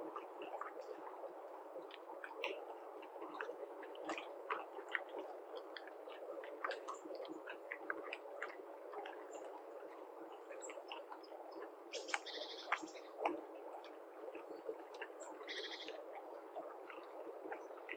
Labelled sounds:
Great Tit (Parus major)
- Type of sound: call